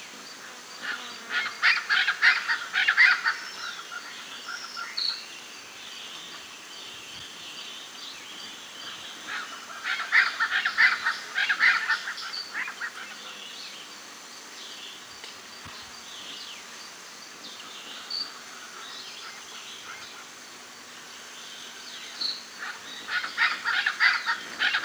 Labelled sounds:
East Brazilian Chachalaca (Ortalis araucuan)
- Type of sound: duet